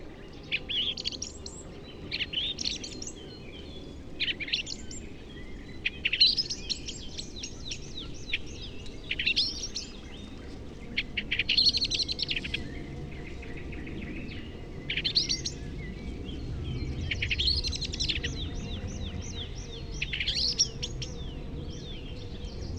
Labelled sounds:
Red-backed Shrike (Lanius collurio)
- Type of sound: song